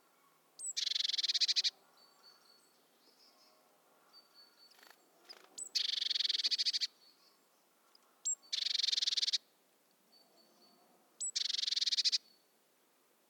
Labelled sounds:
Eurasian Blue Tit (Cyanistes caeruleus)
- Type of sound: alarm call
- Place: Fullerö naturreservat, Västerås, Sweden
- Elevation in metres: 20
- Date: 2015-03-15 16:16
- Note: Alarm calls from a bird in a tree top in the forest